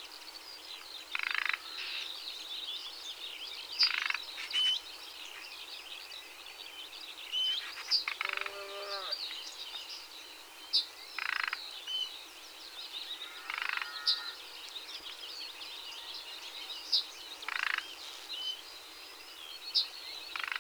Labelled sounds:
Thrush Nightingale (Luscinia luscinia)